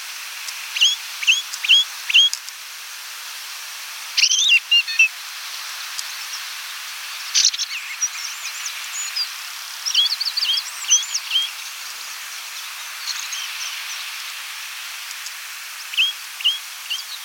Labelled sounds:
Ring Ouzel (Turdus torquatus)
- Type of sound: song